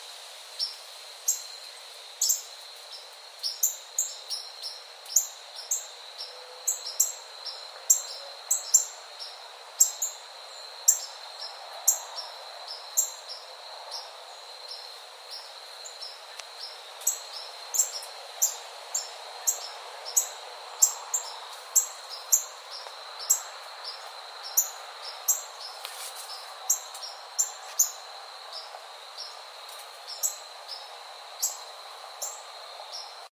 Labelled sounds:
Northern Cardinal (Cardinalis cardinalis)